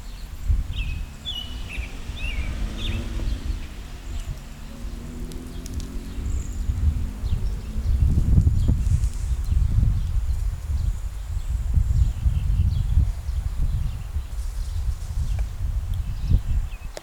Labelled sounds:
American Robin (Turdus migratorius)